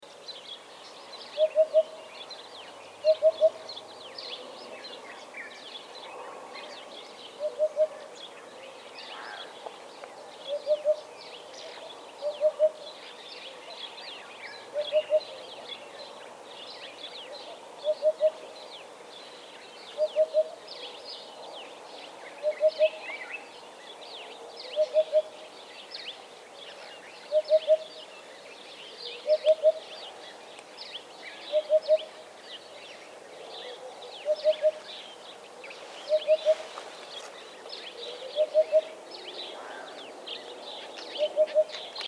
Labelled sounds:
African Hoopoe (Upupa africana)
- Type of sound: song
- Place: Red Sounds Country Lodge, Gamagara Local Municipality, Kalahari District Council, Northern Cape, South Africa
- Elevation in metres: 1400
- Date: 2019-10-27 05:51